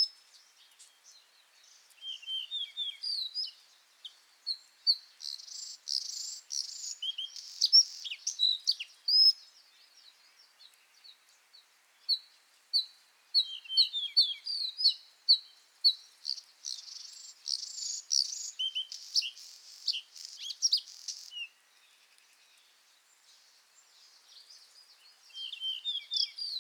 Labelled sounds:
Bluethroat (Luscinia svecica)
- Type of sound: song